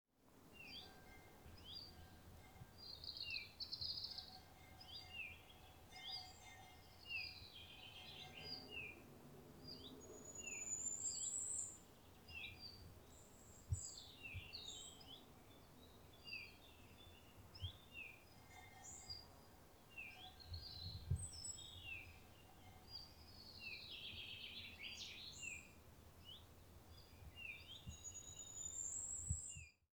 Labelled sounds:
Eurasian Bullfinch (Pyrrhula pyrrhula)
- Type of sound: call
- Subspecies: europaea
- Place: Opi, Province of L'Aquila, Abruzzo, Italy
- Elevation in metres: 1400
- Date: 2022-06-24 10:30